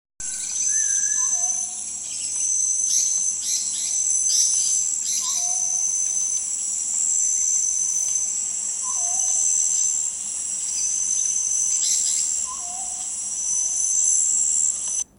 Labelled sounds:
Western Oriole (Oriolus brachyrynchus)
- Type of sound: song
- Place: Parc National de la Forêt du Banco, Abidjan, Ivory Coast
- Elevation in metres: 30
- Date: 2020-06-07 09:00